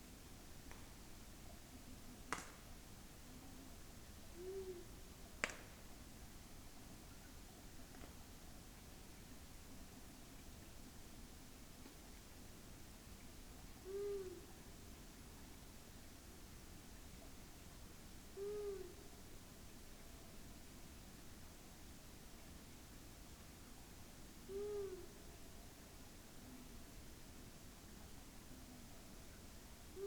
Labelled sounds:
Long-eared Owl (Asio otus)